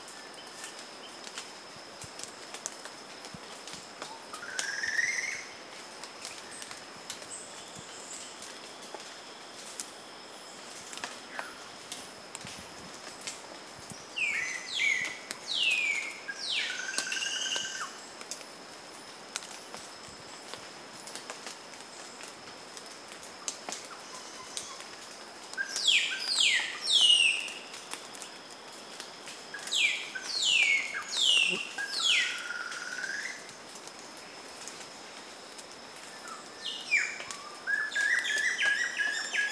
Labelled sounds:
Subtropical Cacique (Cacicus uropygialis)
- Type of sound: song